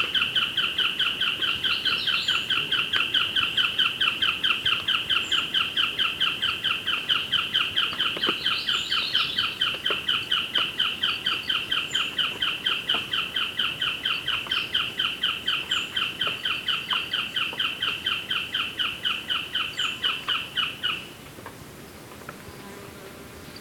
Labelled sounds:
El Oro Tapaculo (Scytalopus robbinsi)
- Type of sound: song